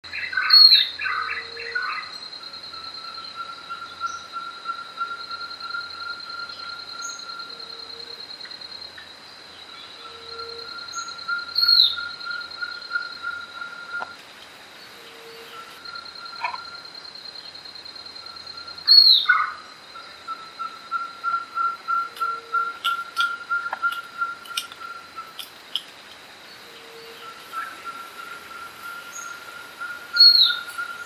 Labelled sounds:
Rufous Casiornis (Casiornis rufus)
- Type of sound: song
- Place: Nerópolis, Goiás-Fundação Paulo de Tarso, Brazil
- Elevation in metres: 850
- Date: 2018-05-29 7:13